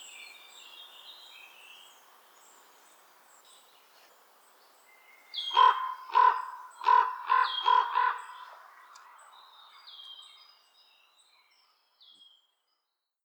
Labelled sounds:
Northern Raven (Corvus corax)
- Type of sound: song